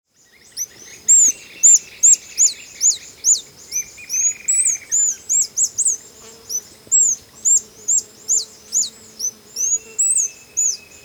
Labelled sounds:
Reddish Hermit (Phaethornis ruber)
- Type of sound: song
- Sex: male
- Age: adult
- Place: Andaraí, State of Bahia, Brazil
- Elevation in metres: 850
- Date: 2020-02-23 07:00